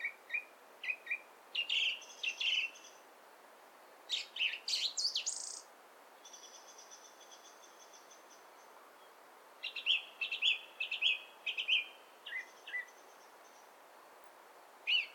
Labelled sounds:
Song Thrush (Turdus philomelos)
- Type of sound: song